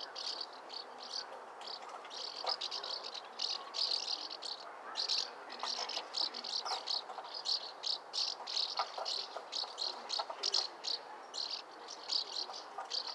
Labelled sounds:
Common House Martin (Delichon urbicum)
- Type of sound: flight call